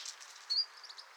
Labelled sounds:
Common Chiffchaff (Phylloscopus collybita)
- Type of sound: call
- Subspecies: tristis
- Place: Herblay, Val-d'Oise, Île-de-France, France
- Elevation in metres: 20
- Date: 2021-12-19 09:00